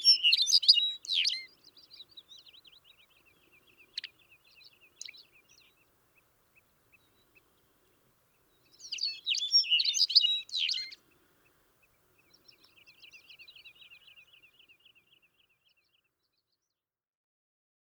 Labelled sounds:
Lapland Longspur (Calcarius lapponicus)
- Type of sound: song